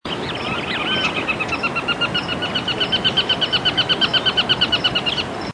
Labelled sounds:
Black-bellied Antwren (Formicivora melanogaster)
- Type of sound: Call
- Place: Porteiras, Altinho, Pernambuco, Brazil
- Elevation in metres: 460
- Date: 2005-12-23 06:00
- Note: Caatinga